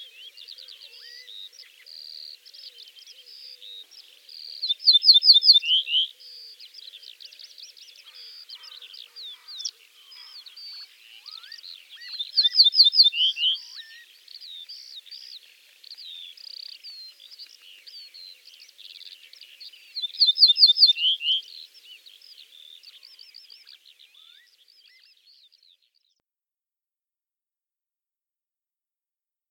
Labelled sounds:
Ortolan Bunting (Emberiza hortulana)
- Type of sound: song